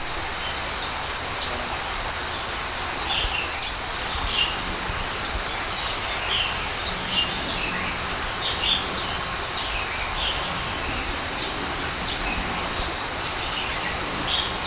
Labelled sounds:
Hartert's Leaf Warbler (Phylloscopus goodsoni)
- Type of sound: call
- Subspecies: fokiensis
- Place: Hok Tau, New Territories, Hong Kong, China
- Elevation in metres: 30
- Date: 2016-12-18 09:00
- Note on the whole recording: Probably fokiensis based on whitish underparts and yellowish supercilium and wing-bars. Call given in response to playback of song of Ph. goodsoni from mainland China